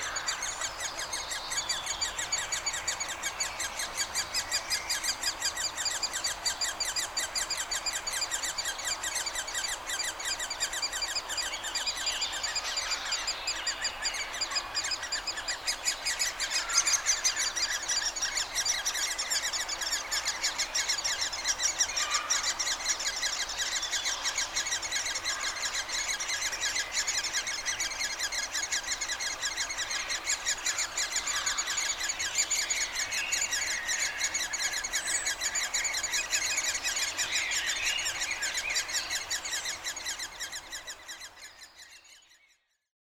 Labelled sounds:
Great Spotted Woodpecker (Dendrocopos major)
- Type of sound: begging call